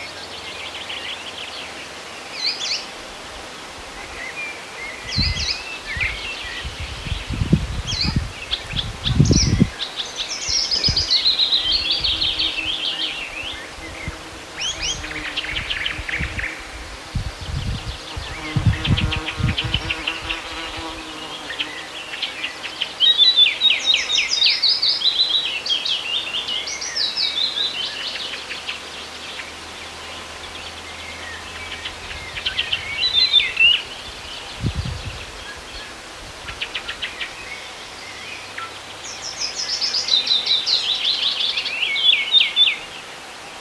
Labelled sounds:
Icterine Warbler (Hippolais icterina)
- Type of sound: song